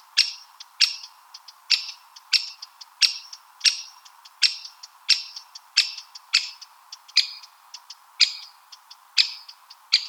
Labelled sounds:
Great Spotted Woodpecker (Dendrocopos major)
- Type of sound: alarm call